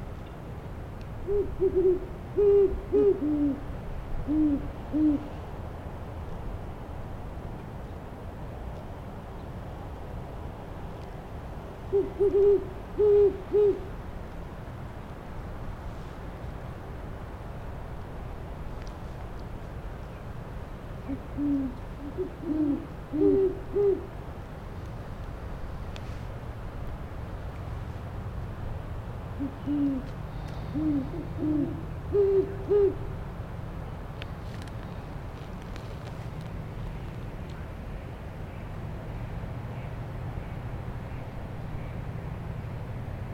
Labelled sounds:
Great Horned Owl (Bubo virginianus)
- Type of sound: song